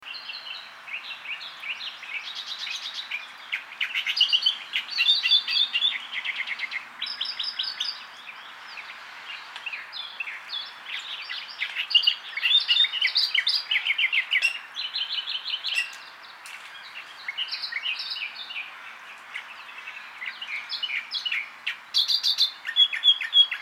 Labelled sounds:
Australian Reed Warbler (Acrocephalus australis)
- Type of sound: song
- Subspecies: australis
- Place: Lake Wendouree, Ballarat City, Victoria, Australia
- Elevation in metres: 440
- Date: 2015-10-16 15:41